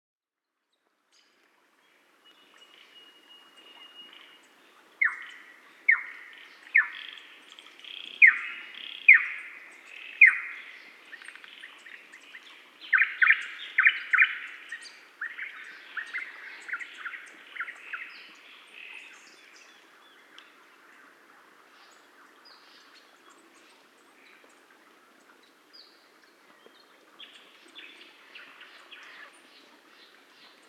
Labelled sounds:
White-eared Honeyeater (Nesoptilotis leucotis)
- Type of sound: song
- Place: Dunn's Swamp, Wollemi National Park, New South Wales, Australia
- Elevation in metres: 650
- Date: 2020-06-30 17:00